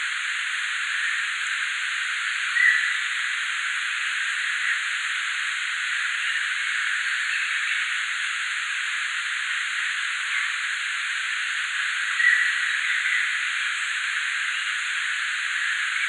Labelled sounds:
Green-headed Oriole (Oriolus chlorocephalus)
- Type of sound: call